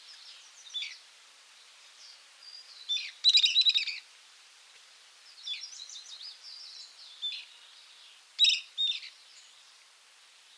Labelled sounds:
Northern Beardless Tyrannulet (Camptostoma imberbe)
- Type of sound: call